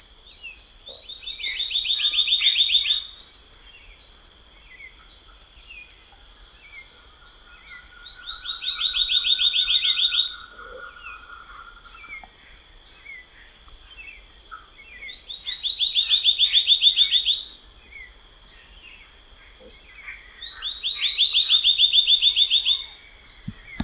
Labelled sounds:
Rose-breasted Chat (Granatellus pelzelni)
- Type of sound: subsong
- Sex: male
- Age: adult
- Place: Palestina, Baures, Itenez, Beni Department, Bolivia
- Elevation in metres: 170
- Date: 2020-11-04 06:24